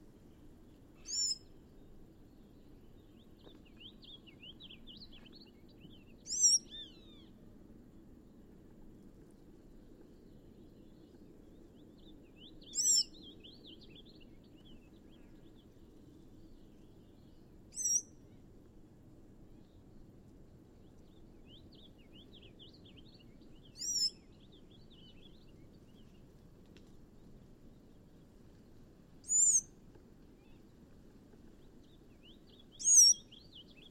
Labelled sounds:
Yellow-winged Tanager (Thraupis abbas)
- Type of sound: call
- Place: Minatitlan, refineria de SAnta Alejandrina, Veracruz, Mexico
- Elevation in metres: 40
- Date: 2016-06-03 10:00